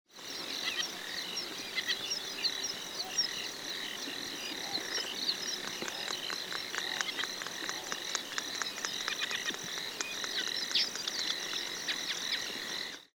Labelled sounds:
Banded Martin (Neophedina cincta)
- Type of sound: call
- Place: Plains around Chelinda, Nyika NP, Malawi
- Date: 2017-12-11 07:30
- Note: Calls of two birds chasing one another in flight